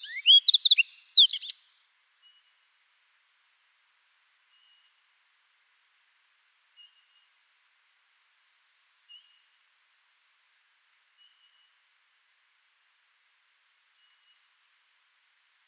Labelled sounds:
Slate-colored Fox Sparrow (Passerella schistacea)
- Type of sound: song